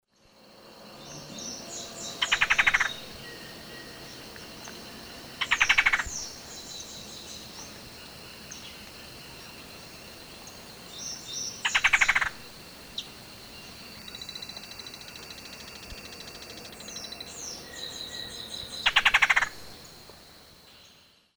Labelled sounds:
Slaty Spinetail (Synallaxis brachyura)
- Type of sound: song
- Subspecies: griseonucha
- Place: El Oro: upper Buenaventura reserve, Ecuador
- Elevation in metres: 900